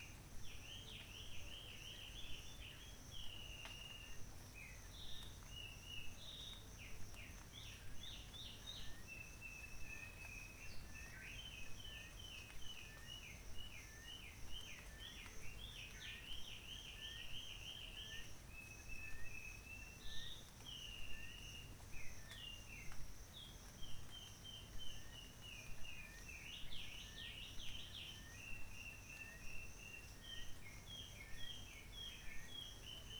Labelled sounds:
Bearded Scrub Robin (Cercotrichas quadrivirgata)
- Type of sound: song
- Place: Lokuthula lodges, Victoria Falls, Zimbabwe
- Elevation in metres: 950
- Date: 2022-11-18 05:00
- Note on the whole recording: Probably Male? heard in thickets close to the resort